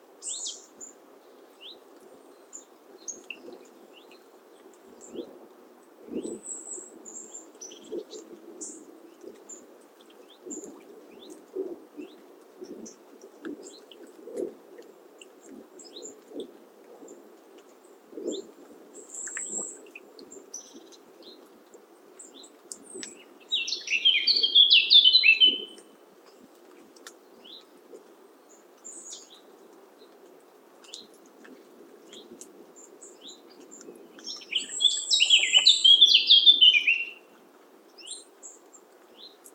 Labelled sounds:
Common Firecrest (Regulus ignicapilla)